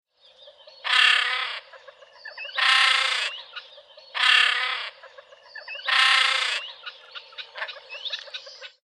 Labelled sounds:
Great Crested Grebe (Podiceps cristatus)
- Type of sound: call
- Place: De Biesbosch, Noord-Brabant, Netherlands
- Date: 2008-05-10 08:05